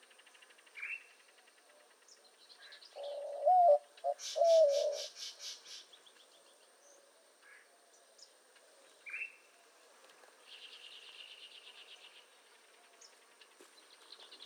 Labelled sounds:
White-winged Dove (Zenaida asiatica)
- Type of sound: song